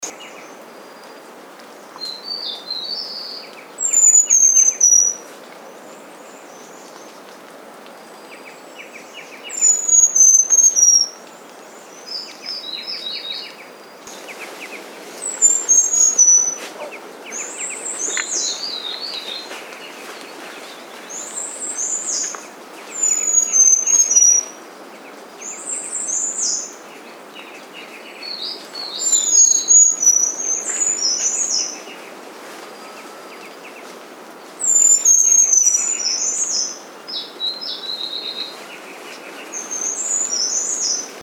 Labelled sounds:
Small Niltava (Niltava macgrigoriae)
- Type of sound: song
- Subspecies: signata
- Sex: male
- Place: Emei Feng, Fujian, China
- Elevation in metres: 1500
- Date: 2014-05-13 09:05
- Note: Same bird as on XC187253. Two cuts joined together